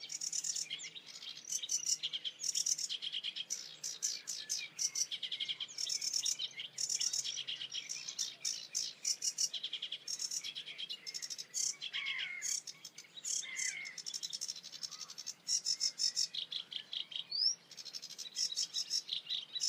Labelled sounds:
Sedge Warbler (Acrocephalus schoenobaenus)
- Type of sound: song